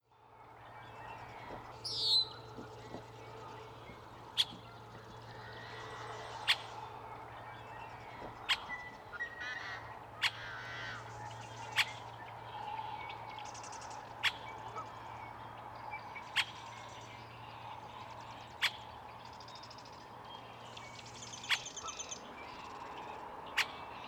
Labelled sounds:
Red-winged Blackbird (Agelaius phoeniceus)
- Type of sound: alarm call, call
- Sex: male
- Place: San Luis National Wildlife Refuge, Stevinson, Merced County, California, United States
- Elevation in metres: 20
- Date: 2016-05-02 8:50
- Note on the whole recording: Not sure if the first call note is Red-winged Blackbird or not